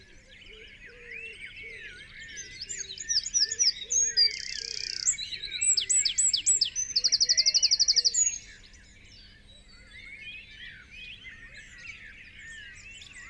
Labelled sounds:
Eurasian Wren (Troglodytes troglodytes)
- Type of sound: song
- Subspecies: troglodytes
- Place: Ryedale District (near Helperthorpe), North Yorkshire, England, United Kingdom
- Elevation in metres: 80
- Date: 2019-03-30 05:00
- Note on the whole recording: Wren song ... not filtered ... lavalier mics clipped to twigs ... background noise